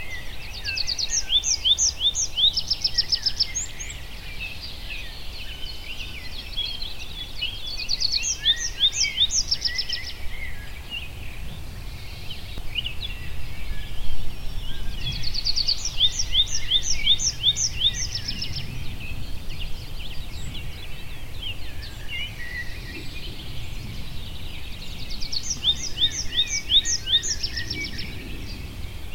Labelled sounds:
Tree Pipit (Anthus trivialis)
- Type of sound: song
- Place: Radíkov, Přerov, Olomoucký kraj, Czech Republic
- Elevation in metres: 420
- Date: 2019-05-17 08:30